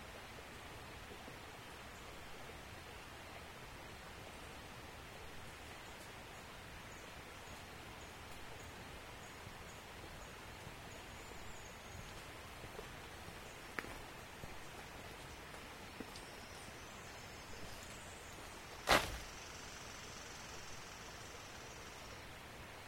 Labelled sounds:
Yellow-headed Manakin (Chloropipo flavicapilla)
- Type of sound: song